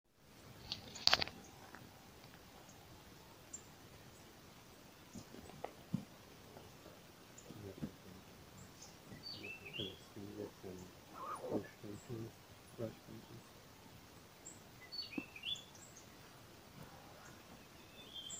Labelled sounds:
Grey-breasted Wood Wren (Henicorhina leucophrys)
- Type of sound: song
- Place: Ventanas Peak Road, Jardin, Antioquia, W Andes, Colombia
- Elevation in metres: 2600
- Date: 2017-04-04 9:30